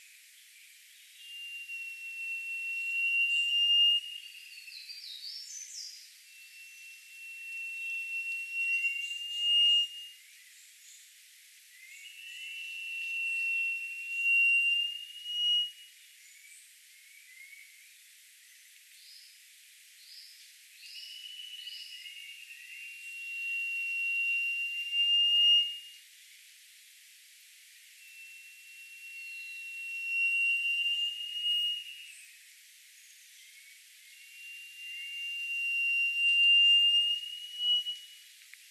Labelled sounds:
Black-and-gold Cotinga (Lipaugus ater)
- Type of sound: song
- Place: Itatiaia National Park - Agulhas Negras road, Brazil
- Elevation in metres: 1800
- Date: 2015-12-17 10:00